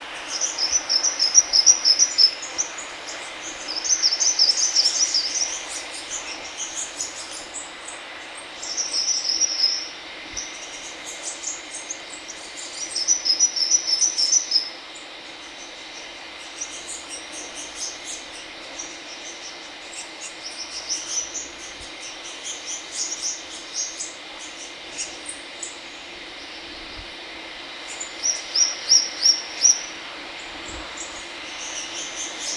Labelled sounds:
Large-billed Scrubwren (Sericornis magnirostra)
- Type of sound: call
- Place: Fraser Island, Fraser Coast Regional, Queensland, Australia
- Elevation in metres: 60
- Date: 2016-12-25 15:00
- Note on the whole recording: Feeding party of Scrubwren moving along the creek line